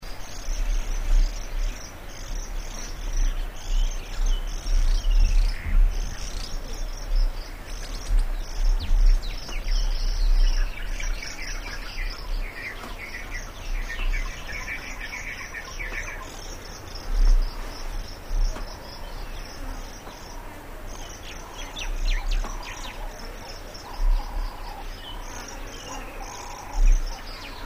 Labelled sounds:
White-crested Helmetshrike (Prionops plumatus)
- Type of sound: call
- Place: Mashatu Game Reserve, Botswana
- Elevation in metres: 523
- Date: 2009-02-18 16:40